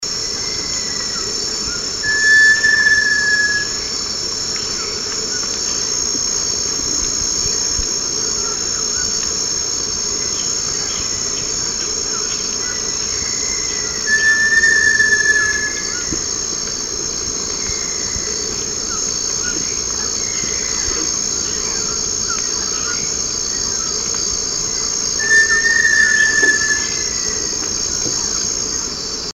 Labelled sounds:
Little Tinamou (Crypturellus soui)
- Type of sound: song
- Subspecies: nigriceps
- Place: Sucumbíos: 'La Selva Jungle Lodge', n bank Río Napo, Ecuador
- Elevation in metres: 230
- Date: 1992-01-22